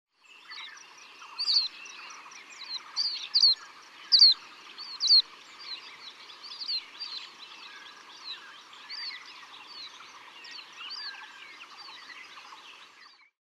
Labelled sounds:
Sand Lark (Alaudala raytal)
- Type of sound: call
- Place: River side, Nameri National Park, Assam, India
- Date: 2018-04-07 08:00
- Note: Calls of several birds in flight